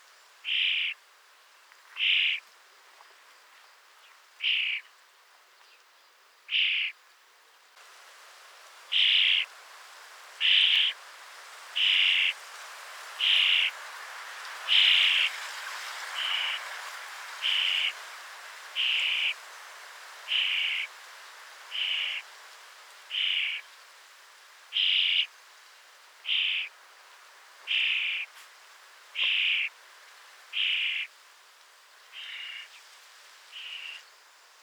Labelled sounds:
Common Starling (Sturnus vulgaris)
- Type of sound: begging call
- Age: juvenile
- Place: Monte Bottigli, Province of Grosseto, Tuscany, Italy
- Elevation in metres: 50
- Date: 2011-05-01 17:00